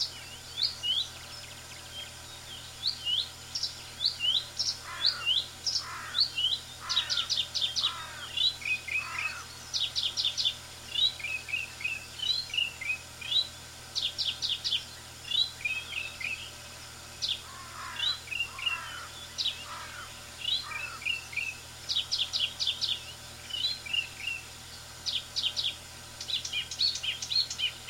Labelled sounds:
Blyth's Reed Warbler (Acrocephalus dumetorum)
- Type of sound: song